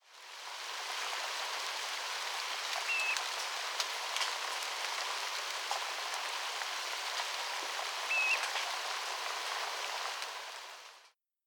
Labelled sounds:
Common Ringed Plover (Charadrius hiaticula)
- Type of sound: nocturnal flight call
- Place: Stockholm, Stockholm Municipality, Stockholms län, Sweden
- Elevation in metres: 40
- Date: 2020-08-30 23:00